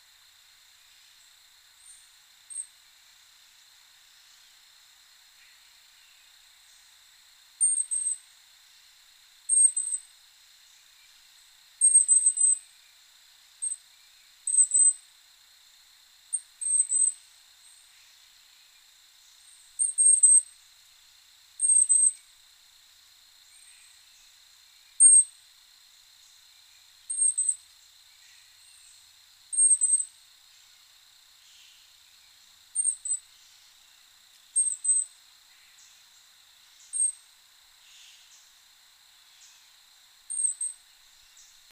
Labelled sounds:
Tufted Titmouse (Baeolophus bicolor)
- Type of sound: call